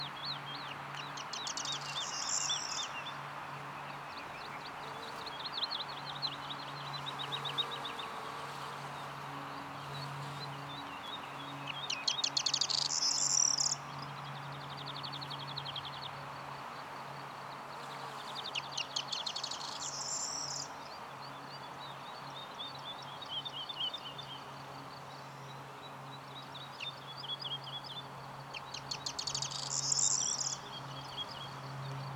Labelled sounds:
Corn Bunting (Emberiza calandra)
- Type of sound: song
- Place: Ferrières-les-Verreries, Hérault, Occitanie, France
- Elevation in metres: 260
- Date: 2023-04-24 11:00